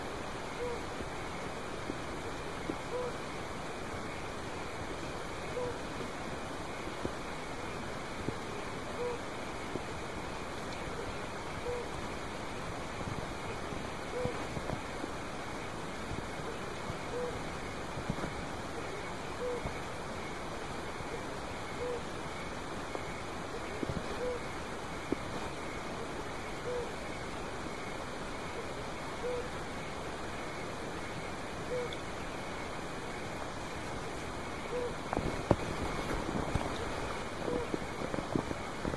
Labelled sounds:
Flammulated Owl (Psiloscops flammeolus)
- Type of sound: call
- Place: Gila, Grant County, New Mexico, United States
- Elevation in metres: 1700
- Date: 2015-07-23 01:00
- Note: Gain increased over 20 dB, low pass filter. Two part toot recorded where intro toot is often hard to hear or missing. Some of intro toot may have been lost in filter